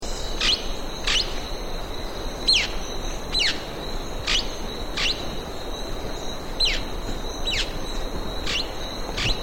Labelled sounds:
Blue-headed Parrot (Pionus menstruus)
- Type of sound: flight call
- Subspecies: menstruus
- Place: Old rd Cochabamba - V. Tunari, Camp 5; Carrasco NP, Cochabamba, Bolivia
- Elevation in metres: 700
- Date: 1996-09-06 8:15
- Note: Certainty: 95%. Score for series: two call types